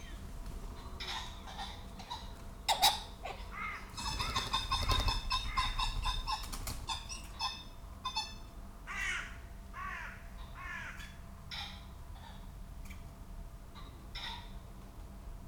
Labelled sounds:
Common Pheasant (Phasianus colchicus)